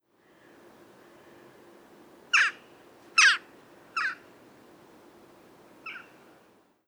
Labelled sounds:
Western Jackdaw (Coloeus monedula)
- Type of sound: flight call
- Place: Tartu, Tartu City, Tartu maakond, Estonia
- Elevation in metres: 70
- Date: 2021-10-31 06:30